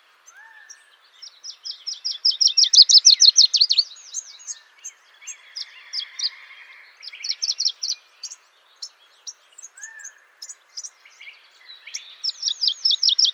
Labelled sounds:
Lucy's Warbler (Leiothlypis luciae)